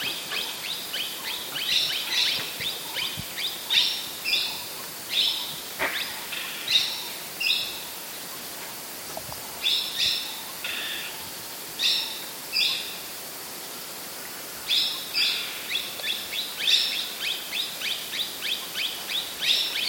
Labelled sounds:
Plum-headed Parakeet (Psittacula cyanocephala)
- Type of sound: call
- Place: Pench NP, Seoni, Madhya Pradesh, India
- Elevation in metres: 460
- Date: 2011-05-27 17:00